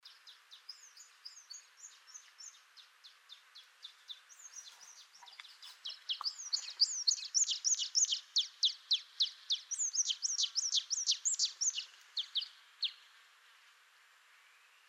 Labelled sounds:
Wine-throated Hummingbird (Selasphorus ellioti)
- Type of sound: call, song
- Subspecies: ellioti
- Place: Campamento El Triunfo, Chiapas, Mexico
- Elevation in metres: 2000
- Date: 2015-03-25 11:25
- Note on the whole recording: male giving long chirp series, and some song near the start, from a perch; shorter-stature, viney, possibly secondary patch with flowers on otherwise forested hillside; 1st recording of this individual of two